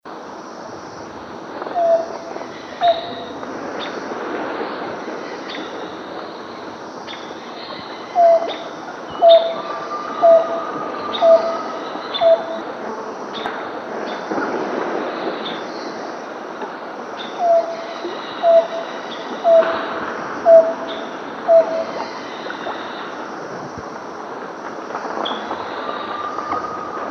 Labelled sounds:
Amazonian Antpitta (Hylopezus berlepschi)
- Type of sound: song
- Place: Rio Cuchichá, Parque Estadual Chandless, Manoel Urbano, Acre, Brazil
- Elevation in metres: 200
- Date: 2008-02-24 15:50